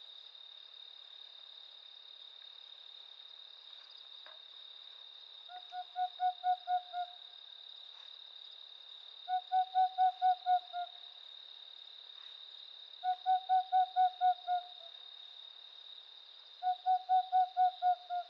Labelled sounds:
Whiskered Screech Owl (Megascops trichopsis)
- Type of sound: song